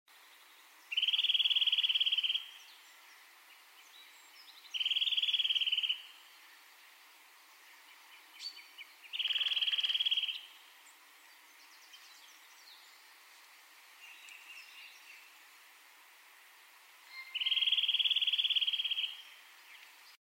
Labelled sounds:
Eurasian Nuthatch (Sitta europaea)
- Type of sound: song
- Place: Northaw, Herts, United Kingdom
- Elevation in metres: 120
- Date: 2010-04-01 07:30